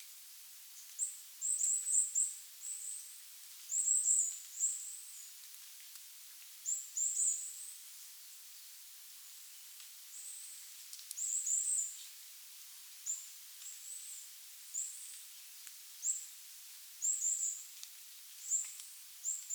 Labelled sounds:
Goldcrest (Regulus regulus)
- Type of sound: song